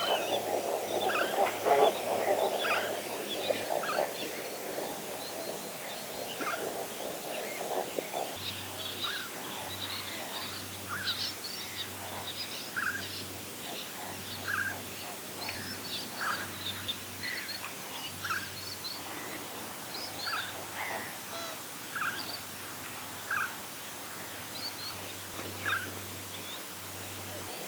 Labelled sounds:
Lesser Flamingo (Phoeniconaias minor)
- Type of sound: call